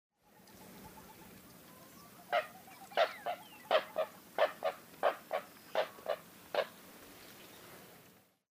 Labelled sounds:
American Coot (Fulica americana)
- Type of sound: call
- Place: Lostwood NWR, Burke County, North Dakota, United States
- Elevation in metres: 700
- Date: 2015-05-29 12:18
- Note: hidden in cattails